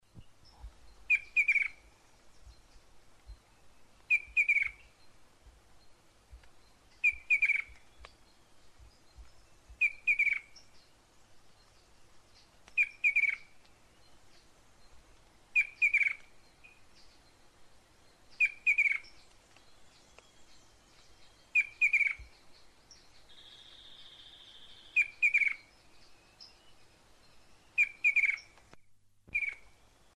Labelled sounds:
Equatorial Antpitta (Grallaria saturata)
- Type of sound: song
- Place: Reserva Tapichalaca, Valladolid, Zamora-Chinchipe, Ecuador
- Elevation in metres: 2600
- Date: 2005-12-18 08:00